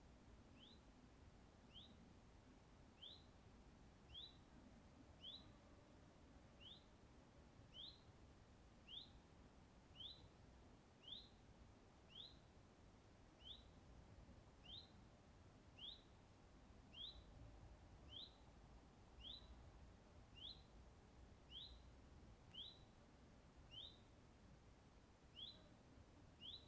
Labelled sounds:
Common Chiffchaff (Phylloscopus collybita)